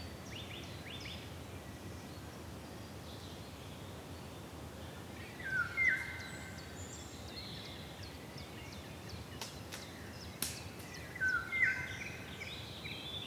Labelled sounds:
Eurasian Golden Oriole (Oriolus oriolus)
- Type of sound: song